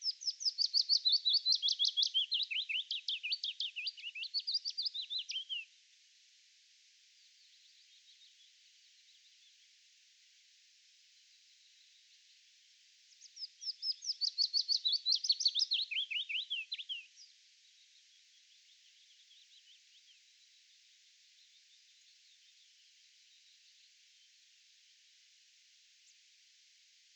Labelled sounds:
Willow Warbler (Phylloscopus trochilus)
- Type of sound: song